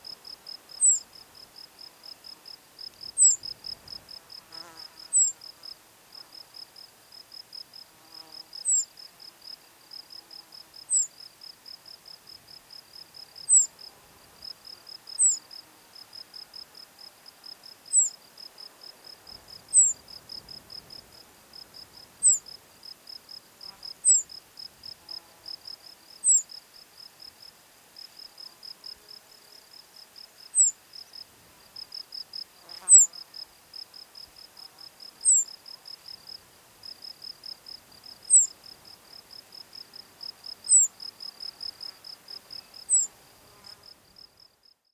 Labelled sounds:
Rock Bunting (Emberiza cia)
- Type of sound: alarm call